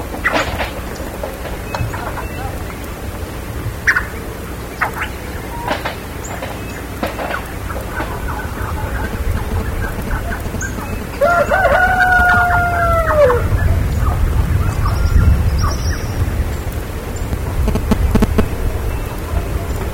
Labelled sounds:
Bicolored Wren (Campylorhynchus griseus)
- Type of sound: song